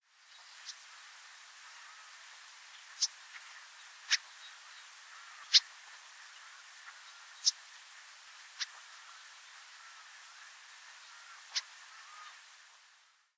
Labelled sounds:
Pearl-breasted Swallow (Hirundo dimidiata)
- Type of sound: call
- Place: Shaw Park, Bathurst District, Eastern Cape, South Africa
- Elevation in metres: 70
- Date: 2018-09-24 07:42
- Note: Flying and perching near a suspecited nest under a culvert in open grassland